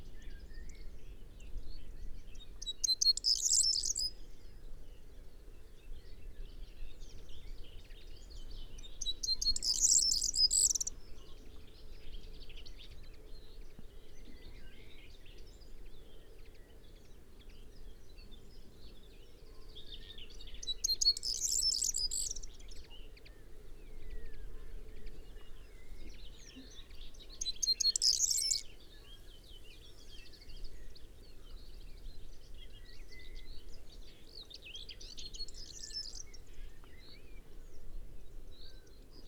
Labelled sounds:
Corn Bunting (Emberiza calandra)
- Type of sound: song
- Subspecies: calandra
- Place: Ryedale District (near West Lutton), North Yorkshire, England, United Kingdom
- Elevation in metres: 90
- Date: 2022-05-21 06:56